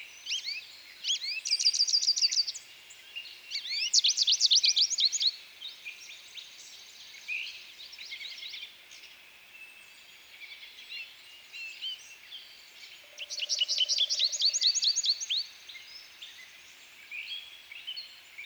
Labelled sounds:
American Goldfinch (Spinus tristis)
- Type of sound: song